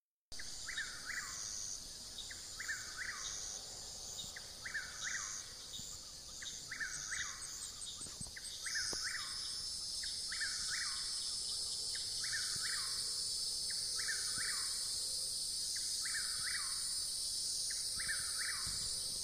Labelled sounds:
Chuck-will's-widow (Antrostomus carolinensis)
- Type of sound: call
- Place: North Carolina (near Cedar Island), Carteret County, North Carolina, United States
- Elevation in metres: 0
- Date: 2017-06-03 20:47
- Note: One bird was calling nearby, and several more could be heard in the distance